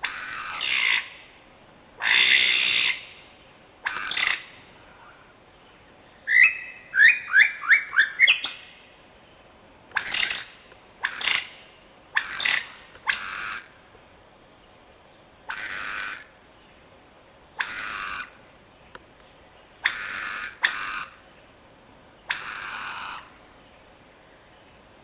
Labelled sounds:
Superb Lyrebird (Menura novaehollandiae)
- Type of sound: alarm call